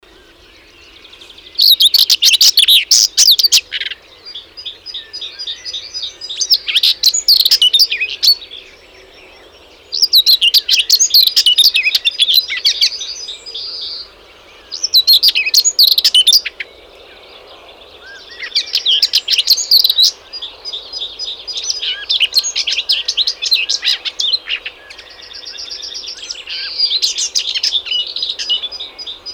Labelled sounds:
Common Whitethroat (Curruca communis)
- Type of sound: song
- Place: Elferinkshave, Haaksbergen, Overijssel, Netherlands
- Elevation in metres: 40
- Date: 2020-04-27 09:06